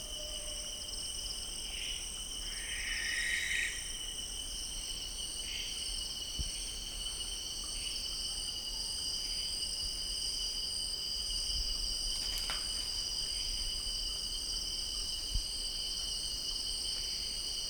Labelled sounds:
Western Barn Owl (Tyto alba)
- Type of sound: call